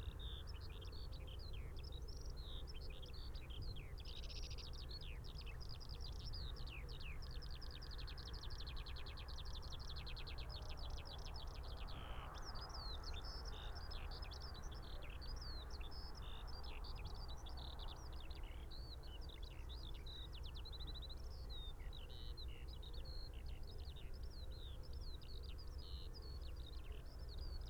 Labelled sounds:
Eurasian Skylark (Alauda arvensis)
- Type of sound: song